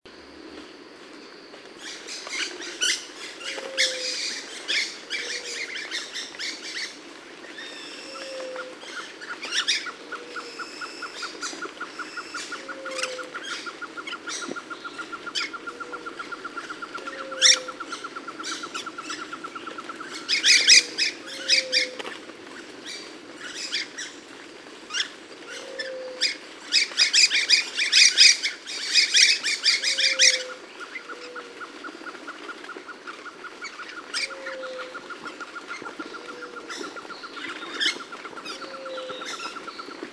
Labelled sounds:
Santarem Parakeet (Pyrrhura amazonum)
- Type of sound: call, flight call
- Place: Serra dos Carajás. Águas Claras, Brazil
- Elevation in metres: 550
- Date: 2005-10-24 10:52
- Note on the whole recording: edge of terra firme forest - flock of about 12 birds, perched and flying off